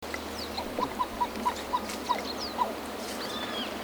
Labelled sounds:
Pied-billed Grebe (Podilymbus podiceps)
- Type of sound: call
- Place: Piracicaba, São Paulo, Brazil
- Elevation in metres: 500
- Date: 2016-08-22 08:30
- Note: FCF1955 - Fonoteca Casa da Floresta